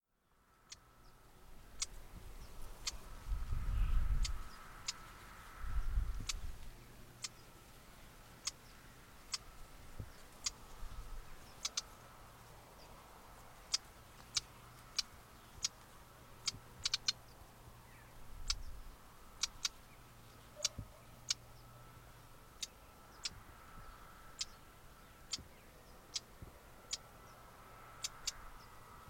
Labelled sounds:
Sedge Warbler (Acrocephalus schoenobaenus)
- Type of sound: call
- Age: adult
- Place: Derrycassan, Ireland
- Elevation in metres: 20
- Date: 2020-07-08 12:30
- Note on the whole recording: Calls from adult gathering food in wet field